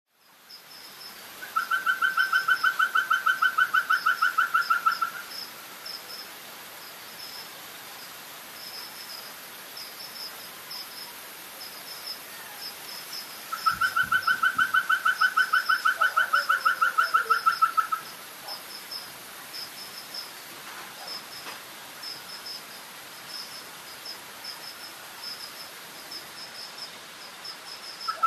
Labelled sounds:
Pacific Pygmy Owl (Glaucidium peruanum)
- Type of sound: song
- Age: adult
- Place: Balsas, Balsas, El Oro, Ecuador
- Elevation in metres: 950
- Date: 2020-02-15 08:00